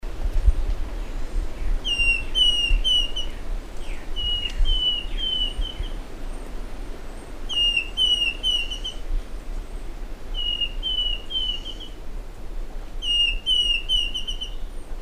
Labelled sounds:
Recurve-billed Bushbird (Clytoctantes alixii)
- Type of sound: song
- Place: RNA Hormiguero de Torcoroma, Ocaña, Norte de Santander, Colombia
- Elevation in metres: 1550
- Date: 2007-06-19 10:22